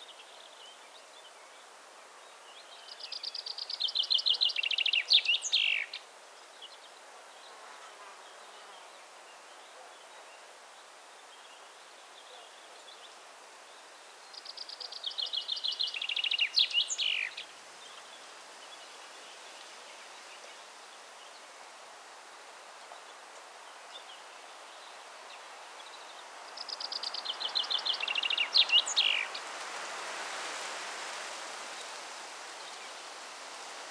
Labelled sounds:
Common Chaffinch (Fringilla coelebs)
- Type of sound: song